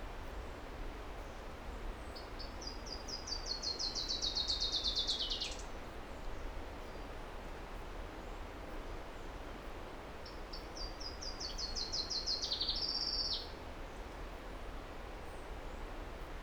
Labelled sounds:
Black-crested Warbler (Myiothlypis nigrocristata)